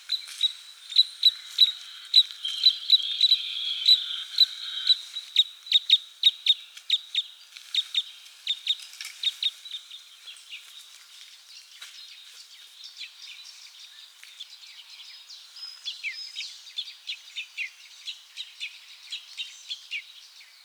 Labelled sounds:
Red Crossbill (Loxia curvirostra)
- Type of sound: alarm call, call, flight call
- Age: juvenile
- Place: Bol'shaya Rechka, Irkutsky District, Irkutskaya oblast', Russian Federation
- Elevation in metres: 460
- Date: 2019-06-18 11:00